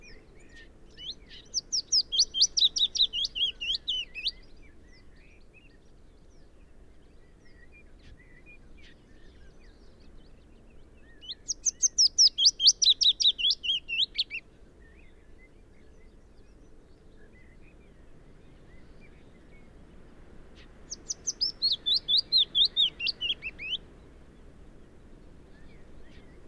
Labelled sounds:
Willow Warbler (Phylloscopus trochilus)
- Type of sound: call, song
- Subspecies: trochilus
- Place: Ryedale District (near Helperthorpe), North Yorkshire, England, United Kingdom
- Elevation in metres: 80
- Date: 2020-04-18 06:33